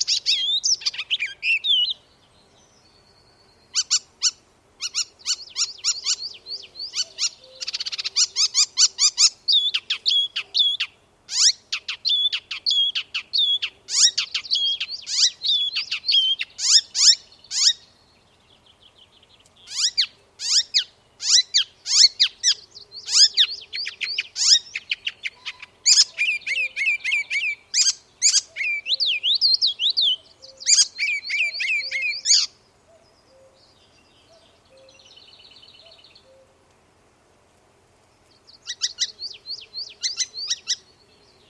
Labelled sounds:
Icterine Warbler (Hippolais icterina)
- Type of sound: song